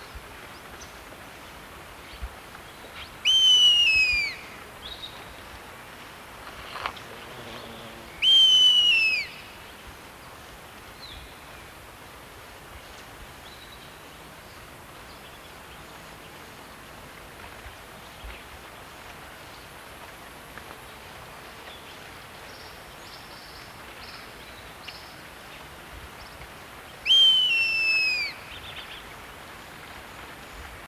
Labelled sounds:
Grey-lined Hawk (Buteo nitidus)
- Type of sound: call